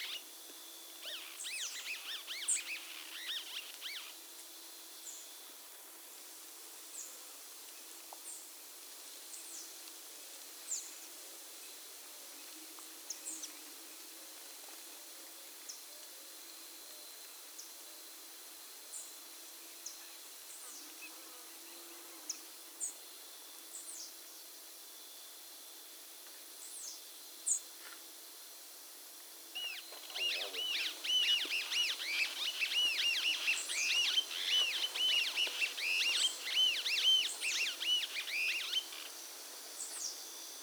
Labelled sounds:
Three-toed Jacamar (Jacamaralcyon tridactyla)
- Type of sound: song